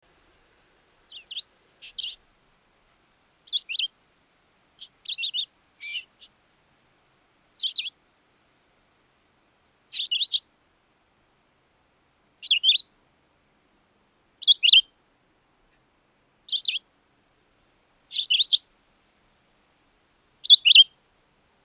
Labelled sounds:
Philadelphia Vireo (Vireo philadelphicus)
- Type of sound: song
- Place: Pipeline Mainline Road, Fort Nelson, British Columbia, Canada
- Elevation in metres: 300
- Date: 2014-06-01 15:00
- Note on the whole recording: song the same bird as in XC189432, in response to playback